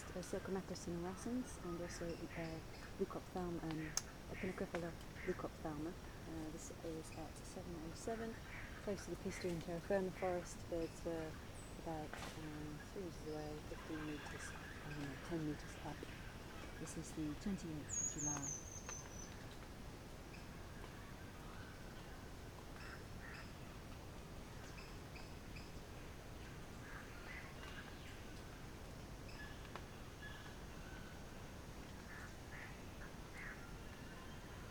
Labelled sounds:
Grey Antbird (Cercomacra cinerascens)
- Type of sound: song